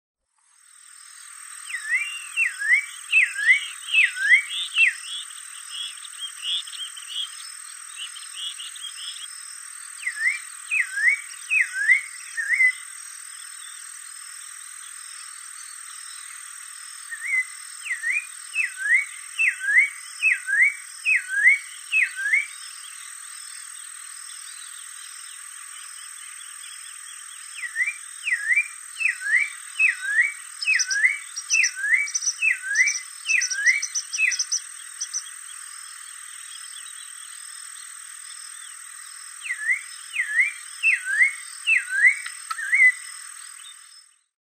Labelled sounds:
Spectacled Thrush (Turdus nudigenis)
- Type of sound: song
- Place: Panato - Awala - French Guiana, French Guiana
- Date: 2010-05-01 06:30